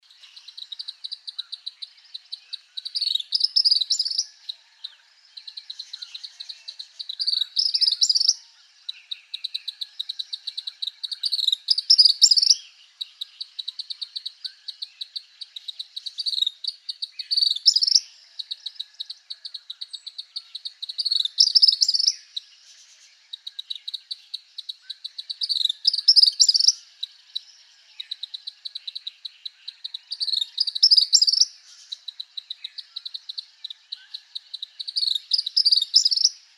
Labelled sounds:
Tropical Kingbird (Tyrannus melancholicus)
- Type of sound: dawn song
- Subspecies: satrapa
- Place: Los Hornos, Cajeme, Sonora, Mexico
- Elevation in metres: 40
- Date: 2018-07-18 05:01